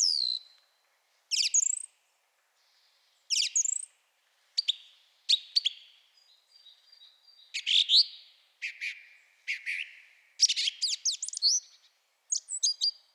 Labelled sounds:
Song Thrush (Turdus philomelos)
- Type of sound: song